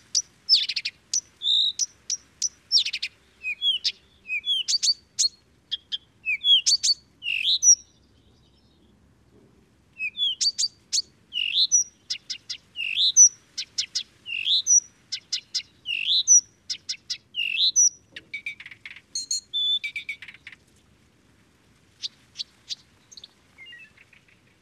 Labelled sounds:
Blyth's Reed Warbler (Acrocephalus dumetorum)
- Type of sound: song